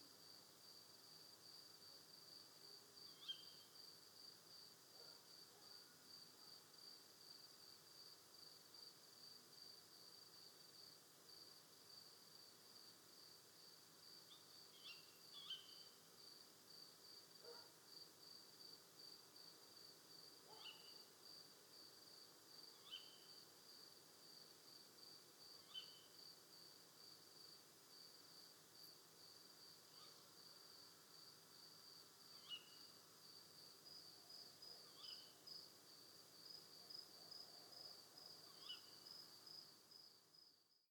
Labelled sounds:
Tawny Owl (Strix aluco)
- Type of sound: call